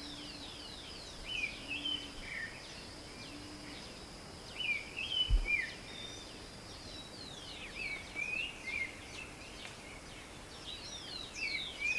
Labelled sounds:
Great Thrush (Turdus fuscater)